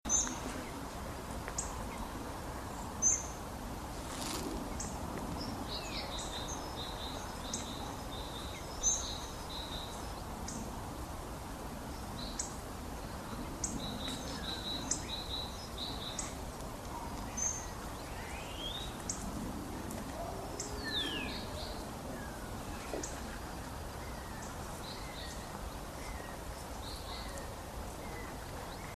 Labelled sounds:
Hawfinch (Coccothraustes coccothraustes)
- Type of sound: call
- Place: Handschuhsheimer Feld, (near Heidelberg), Baden-Württemberg, Germany
- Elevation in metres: 110
- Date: 2019-02-19 12:35